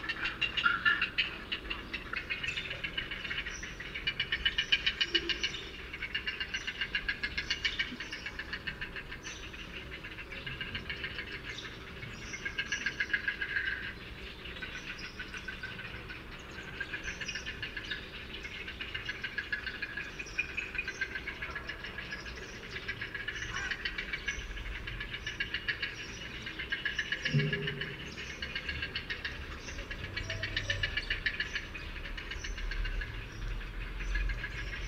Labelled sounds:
Grey Heron (Ardea cinerea)
- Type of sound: begging call